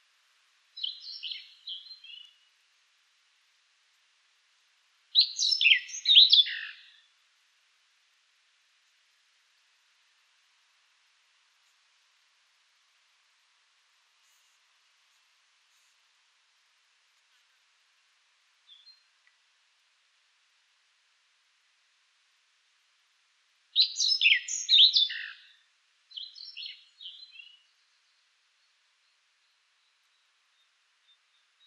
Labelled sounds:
Orange-billed Nightingale-Thrush (Catharus aurantiirostris)
- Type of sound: song